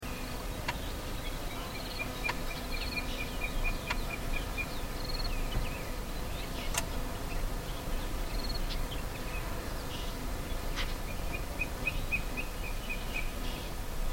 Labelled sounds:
Booted Eagle (Hieraaetus pennatus)
- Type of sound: call
- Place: Graaff-Reinet, Western District, Eastern Cape, South Africa
- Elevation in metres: 1000
- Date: 2015-11-04 18:00